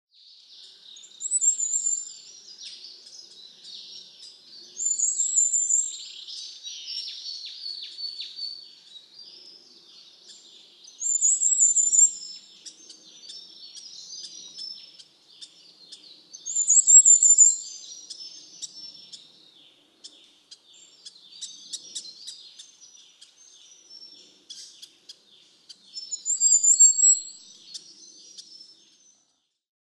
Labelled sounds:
Yellow-breasted Warbler (Phylloscopus montis)
- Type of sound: call, song
- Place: Mount Kinabalu lower slopes, Sabah, Borneo, Malaysia
- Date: 2017-02-03 07:00